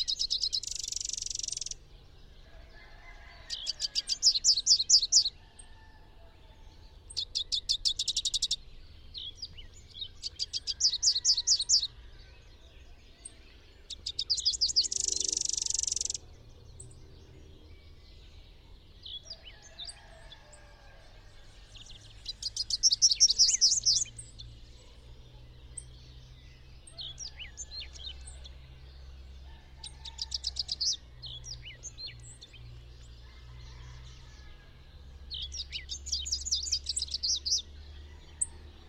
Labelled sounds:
Rufous-capped Warbler (Basileuterus rufifrons)
- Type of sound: song